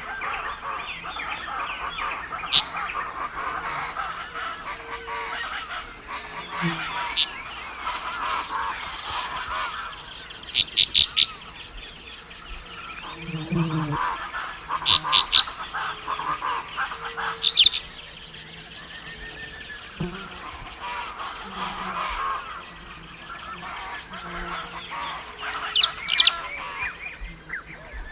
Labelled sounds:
Brown-chested Martin (Progne tapera)
- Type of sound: song